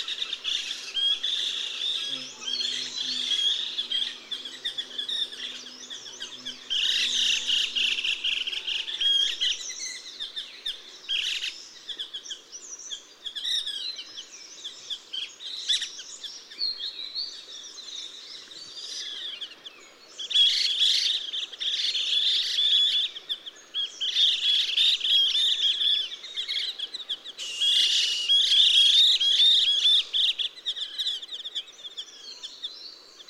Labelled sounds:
White-throated Laughingthrush (Pterorhinus albogularis)
- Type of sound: call